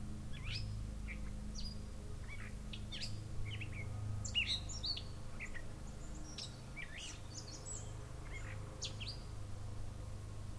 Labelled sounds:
Grey Catbird (Dumetella carolinensis)
- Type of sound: song